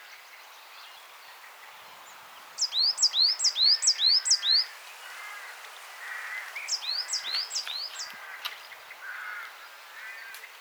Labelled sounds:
Coal Tit (Periparus ater)
- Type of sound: song